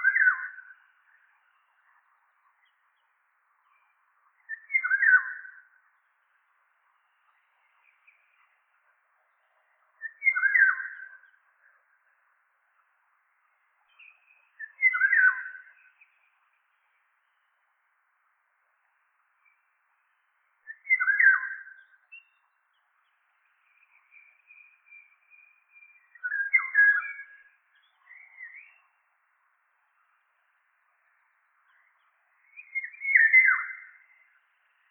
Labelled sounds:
Eurasian Golden Oriole (Oriolus oriolus)
- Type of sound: song